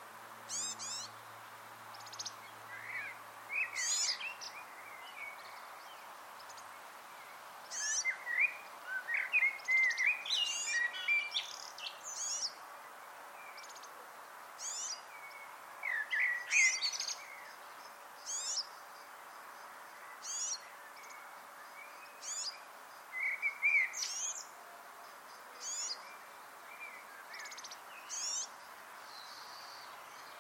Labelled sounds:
European Serin (Serinus serinus)
- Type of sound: call